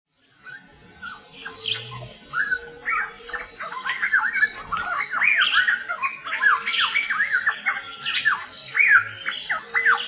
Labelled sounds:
Rufous-backed Wren (Campylorhynchus capistratus)
- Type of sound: song
- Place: Santa Rosa National Park, Costa Rica